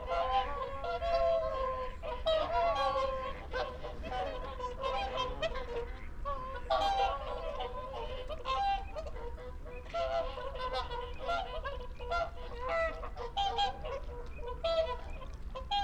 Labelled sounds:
Whooper Swan (Cygnus cygnus)